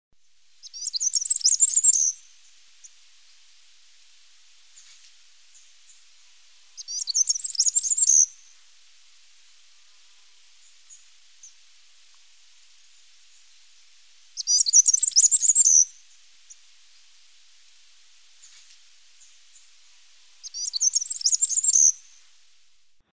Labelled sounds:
Mountain Wren (Troglodytes solstitialis)
- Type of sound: song
- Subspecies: solstitialis
- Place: Pichincha: Tandayapa ridge 3 km SSW Tandayapa, Ecuador
- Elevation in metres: 2000